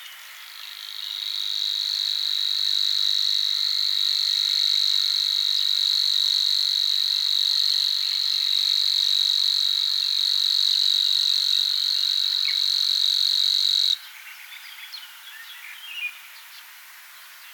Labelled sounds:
Savi's Warbler (Locustella luscinioides)
- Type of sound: song
- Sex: male
- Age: adult
- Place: Zagreb, City of Zagreb, Croatia
- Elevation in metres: 110
- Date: 2022-04-21 08:55